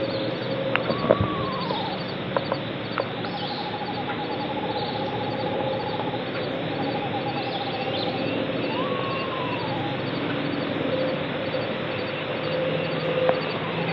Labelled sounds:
Eastern Screech Owl (Megascops asio)
- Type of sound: song
- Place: Fannin County, Texas, United States
- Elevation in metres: 190
- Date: 2016-09-24 06:30
- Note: Responded to EASO imitation, but no actual playback used. Low pass filter (3000Hz, 36dB rolloff); Amplified (37.8dB)